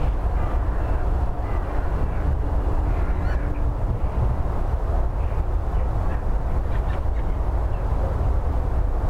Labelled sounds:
Fieldfare (Turdus pilaris)
- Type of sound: flight call
- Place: Chaudfontaine, Liège, Wallonie, Belgium
- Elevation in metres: 100
- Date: 2022-10-27 10:00